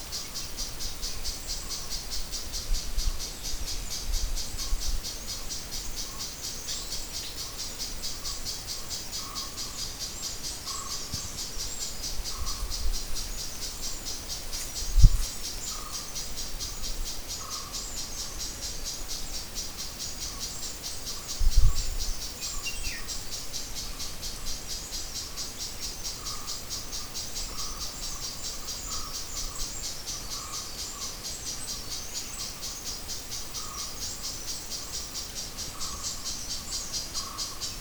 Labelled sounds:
Little Spiderhunter (Arachnothera longirostra)
- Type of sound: call